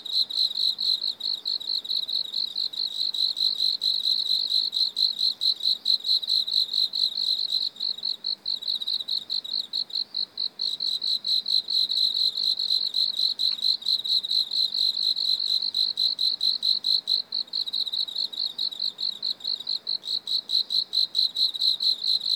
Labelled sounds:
Japanese burrowing cricket (Velarifictorus micado)
- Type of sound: calling song